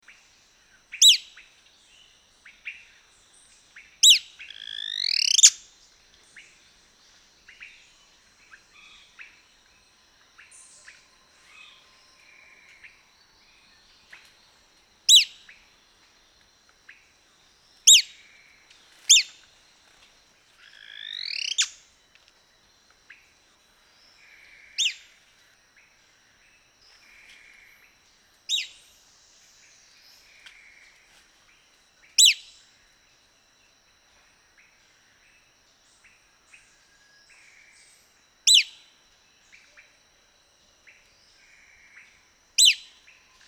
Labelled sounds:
Yellow-throated Spadebill (Platyrinchus flavigularis)
- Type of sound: call, song
- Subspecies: flavigularis
- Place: Wildsumaco, 5km NW Guagua Sumaco, Napo, Ecuador
- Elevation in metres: 1400
- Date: 2013-02-14 09:00
- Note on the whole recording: response to playback; calls and song from a bird perched about 3-4m up in the understory of primary foothill forest